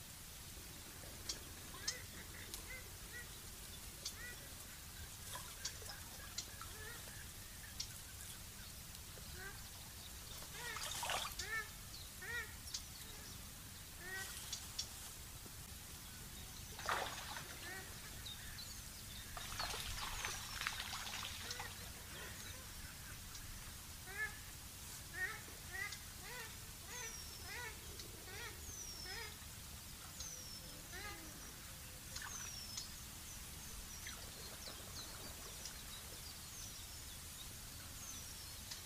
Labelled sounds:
African Reed Warbler (Acrocephalus baeticatus)